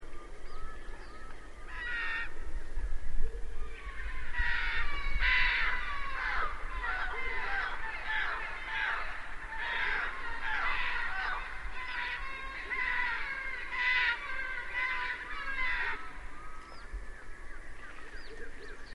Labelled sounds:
Red-throated Caracara (Ibycter americanus)
- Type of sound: call
- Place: Estancia Bello Horizonte, 20 km N Puerto Maldonado, Madre de Dios, Peru
- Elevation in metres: 220
- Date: 2011-08-24 05:25
- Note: Bleating group of birds. Habitat is marshy palm forest